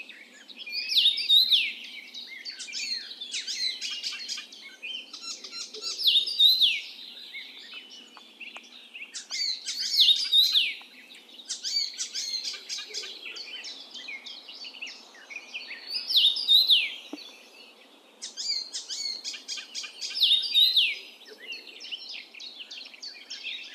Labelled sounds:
Common Rosefinch (Carpodacus erythrinus)
- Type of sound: song